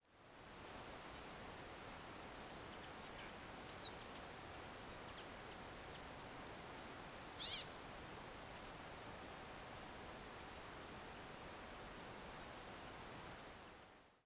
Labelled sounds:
Brambling (Fringilla montifringilla)
- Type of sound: flight call
- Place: Schlappinerjoch, Gargellen, Bez. Bludenz, Vorarlberg, Austria
- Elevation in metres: 2200
- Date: 2021-10-11 11:40